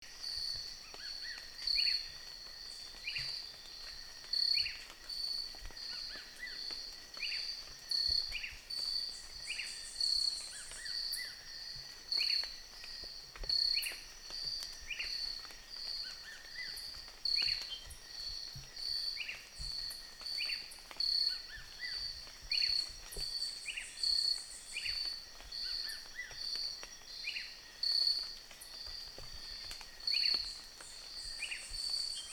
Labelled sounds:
Greyish Mourner (Rhytipterna simplex)
- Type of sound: song
- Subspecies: simplex
- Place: Sucupira - Santa Cruz Cabrália, Bahia, Brazil
- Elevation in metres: 80
- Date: 2013-10-17 04:00
- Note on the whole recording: FCF01083 - Fonoteca Casa da Floresta